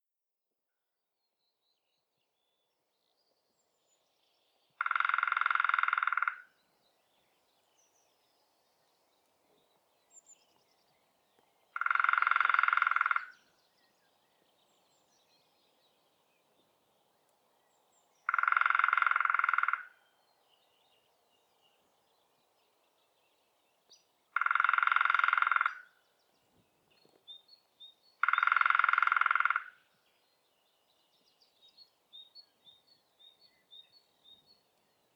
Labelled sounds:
Lesser Spotted Woodpecker (Dryobates minor)
- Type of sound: drumming
- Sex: male
- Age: adult
- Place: Planken Wambuis, Wolfsbergen, Netherlands
- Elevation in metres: 30
- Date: 2021-05-06 08:13